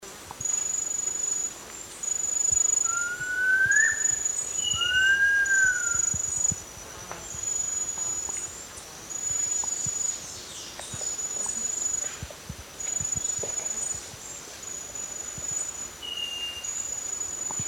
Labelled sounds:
Barred Puffbird (Nystalus radiatus)
- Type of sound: song
- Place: Esmeraldas: Canandé ridge trail, Ecuador
- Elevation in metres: 560
- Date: 2004-10-28 12:20